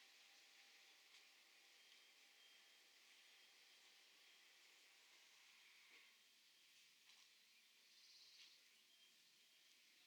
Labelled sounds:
White-throated Sparrow (Zonotrichia albicollis)
- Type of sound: song